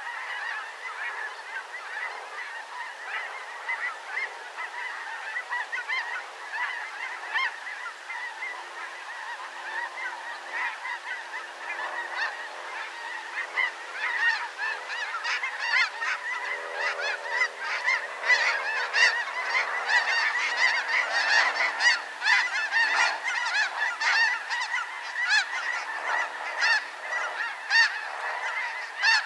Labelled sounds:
Snow Goose (Anser caerulescens)
- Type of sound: call